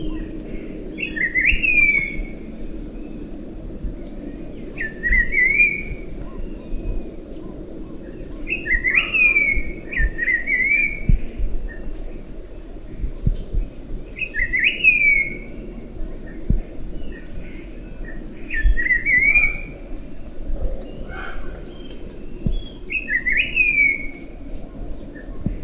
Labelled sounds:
Slate-colored Grosbeak (Saltator grossus)
- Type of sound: song
- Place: Tapirapé Aquirí National Forest, Brazil
- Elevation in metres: 220
- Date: 2021-08-06 08:00